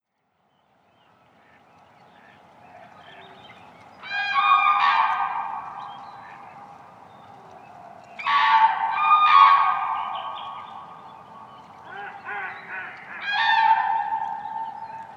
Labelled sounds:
Common Crane (Grus grus)
- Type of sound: song
- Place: Ratuträsket, Robertsfors Ö, Robertsfors Municipality, Västerbotten County, Sweden
- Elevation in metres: 20
- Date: 2022-04-24 21:30